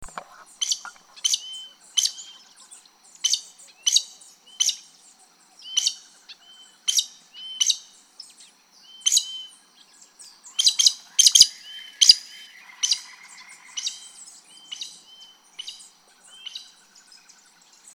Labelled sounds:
Black-necked Aracari (Pteroglossus aracari)
- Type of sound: song
- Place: Porto Seguro, Bahia, Brazil
- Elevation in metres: 80
- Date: 2017-05-13 07:00
- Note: FCF2114 - Fonoteca Casa da Floresta